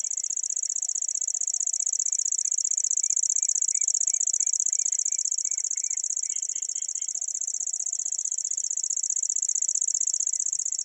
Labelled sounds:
Lanceolated Warbler (Locustella lanceolata)
- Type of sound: song